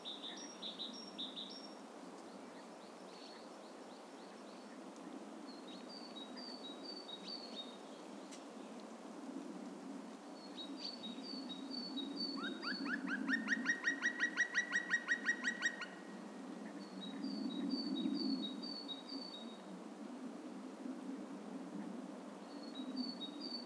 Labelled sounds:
Black Woodpecker (Dryocopus martius)